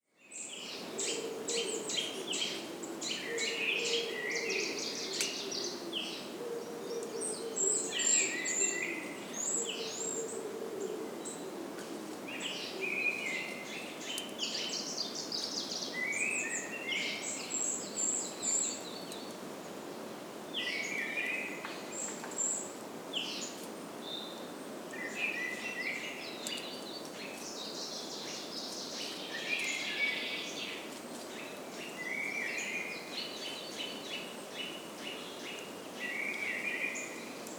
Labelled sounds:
Common Wood Pigeon (Columba palumbus)
- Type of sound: song
- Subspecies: iranica
- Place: Makarud, Mazandaran Province, Iran
- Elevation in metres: 1400
- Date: 2022-04-20 06:25
- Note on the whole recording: m10 + clippy em272